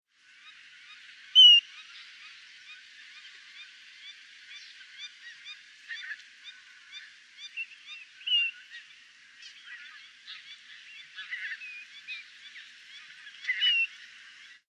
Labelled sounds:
European Golden Plover (Pluvialis apricaria)
- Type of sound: flight call
- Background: (Achtergrond: Ganzen)
- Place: Achterhaven Zeebrugge, West-Vlaanderen, Belgium
- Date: 2007-11-04 12:55